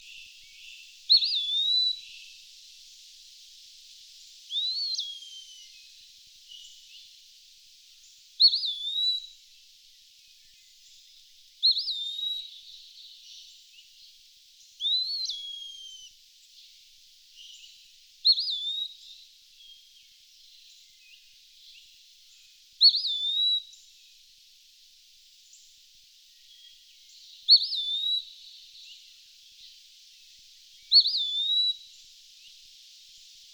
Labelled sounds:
Eastern Wood Pewee (Contopus virens)
- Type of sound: song
- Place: Sewanee, Franklin County, Tennessee, United States
- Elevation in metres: 580
- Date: 2007-06-07 05:37